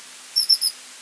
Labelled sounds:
Common Kingfisher (Alcedo atthis)
- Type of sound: call, flight call
- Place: Parc de Saint-Cloud (near Saint-Cloud), Hauts-de-Seine, Île-de-France, France
- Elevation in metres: 130
- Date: 2019-08-10 07:00